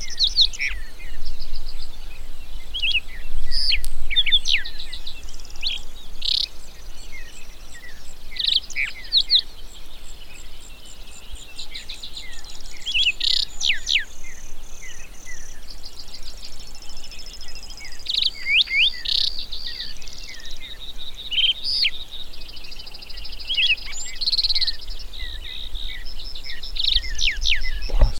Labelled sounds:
Lark Sparrow (Chondestes grammacus)
- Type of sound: song